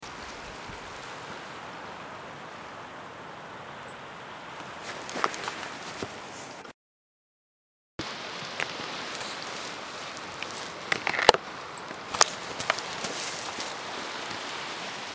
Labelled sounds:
Black-faced Bunting (Emberiza spodocephala)
- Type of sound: call
- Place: Umeå Municipality, Västerbotten County, Sweden
- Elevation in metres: 1
- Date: 2023-10-26 13:10
- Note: Probably a 1cy female, very shy, keeping low in vegetation most of the time. Recorded in alder vegetation at sea shore with Canon EOS 7D video function. Temperature about 3 degrees Celsius. Two shortened recordings put together without any other modification